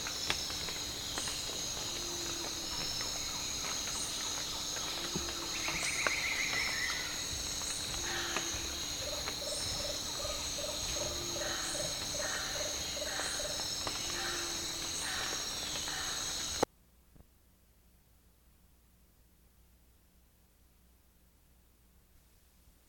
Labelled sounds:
Lemon-throated Barbet (Eubucco richardsoni)